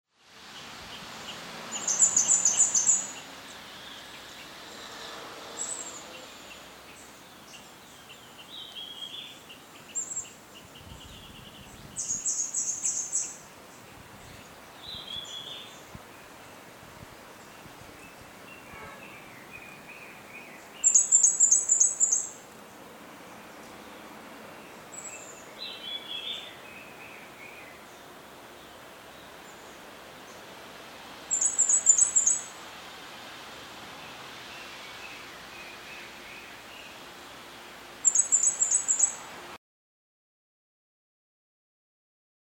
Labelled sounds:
Fire-breasted Flowerpecker (Dicaeum ignipectus)
- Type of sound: song
- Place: Xi Shan, Kunming, China
- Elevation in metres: 2200
- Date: 2008-05-20 15:45